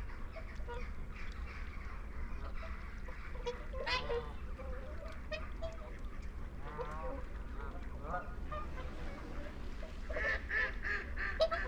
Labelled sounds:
Whooper Swan (Cygnus cygnus)